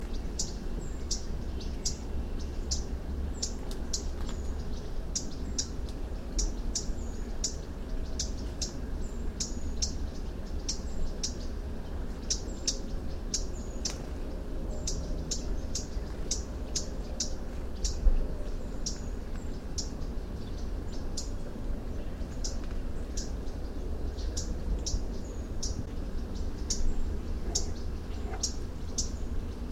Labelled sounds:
MacGillivray's Warbler (Geothlypis tolmiei)
- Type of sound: call
- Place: Mx, Distrito Federal, Lomas de Bezares, Calle Colina, Mexico
- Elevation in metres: 2400
- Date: 2015-11-11 10:00